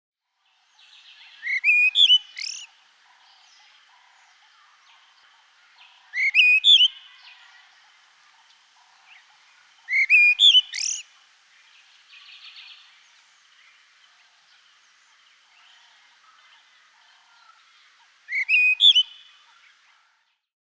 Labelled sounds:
Kurrichane Thrush (Turdus libonyana)
- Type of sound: song
- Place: Mkushi farm region, Central province, Zambia
- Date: 2019-09-15 07:00